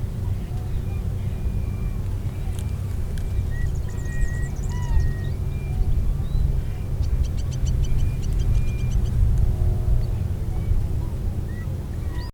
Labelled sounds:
Little Grassbird (Poodytes gramineus)
- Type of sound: call